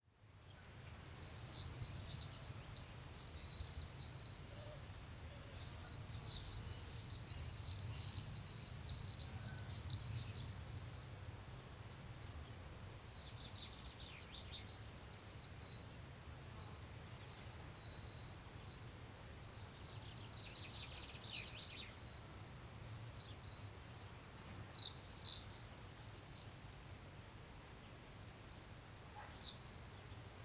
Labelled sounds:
Common Swift (Apus apus)
- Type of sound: call, flight call
- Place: Montalegre e Padroso (near Montalegre), Montalegre, Vila Real, Portugal
- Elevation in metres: 1000
- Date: 2018-06-17 8:30